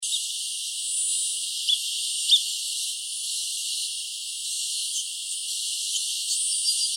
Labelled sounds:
Blue Swallow (Hirundo atrocaerulea)
- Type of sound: flight call
- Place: Chelinda Camp, Nyika National Park, Malawi
- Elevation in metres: 2300
- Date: 2017-12-02 08:30